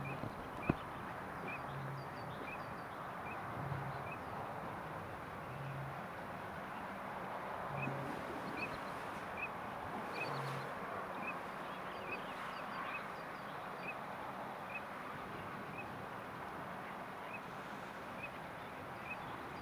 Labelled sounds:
Eurasian Teal (Anas crecca)
- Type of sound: flight call
- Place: Spytkowice, pow.wadowicki, woj.małopolskie, Poland
- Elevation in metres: 220
- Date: 2022-04-24 09:00